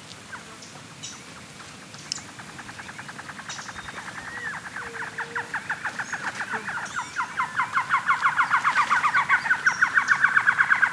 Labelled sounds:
Citreoline Trogon (Trogon citreolus)
- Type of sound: song